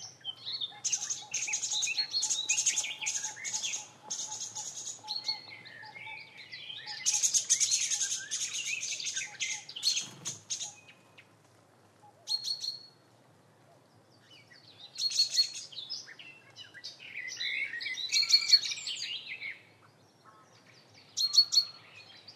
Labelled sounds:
Song Thrush (Turdus philomelos)
- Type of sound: alarm call